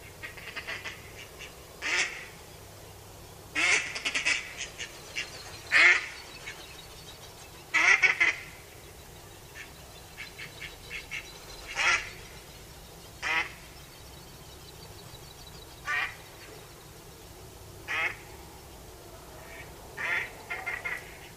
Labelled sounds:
Mallard (Anas platyrhynchos)
- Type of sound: nocturnal flight call
- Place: Pléhédel, Côtes-d'Armor, Bretagne, France
- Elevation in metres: 90
- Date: 2021-03-31 05:30